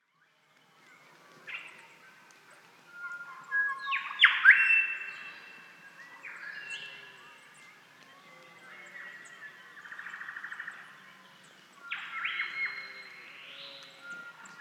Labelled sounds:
Grey Shrikethrush (Colluricincla harmonica)
- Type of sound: song
- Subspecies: rufiventris
- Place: Tomingley Rd, Dryandra Woodland, Western Australia, Australia
- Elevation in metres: 340
- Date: 2017-07-31 08:00